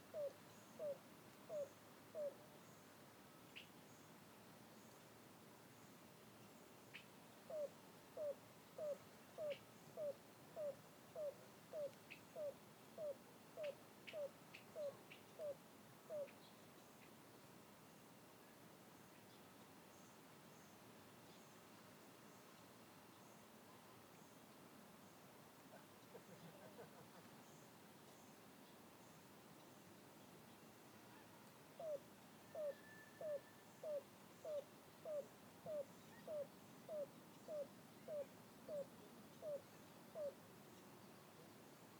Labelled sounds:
Yellow-billed Cuckoo (Coccyzus americanus)
- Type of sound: call